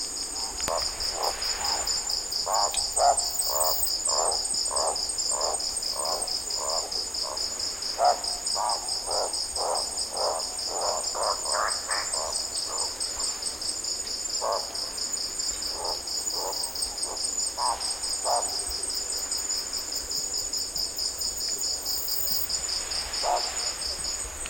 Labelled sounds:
Mantanani Scops Owl (Otus mantananensis)
- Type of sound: call, song
- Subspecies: mantananensis
- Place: Mantanani Resort, Pulau Mantanani Besar, Sabah, Borneo, Malaysia
- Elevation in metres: 20
- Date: 2013-08-27 20:00
- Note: Quite common as you as can hear two other birds in the background. We counted eight around the lodge